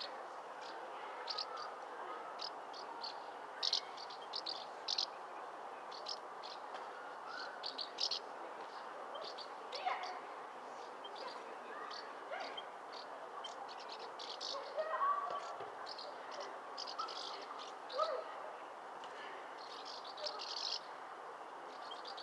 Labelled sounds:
Common House Martin (Delichon urbicum)
- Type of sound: flight call